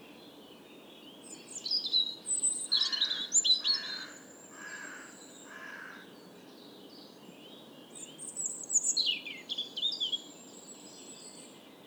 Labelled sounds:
European Robin (Erithacus rubecula)
- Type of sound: song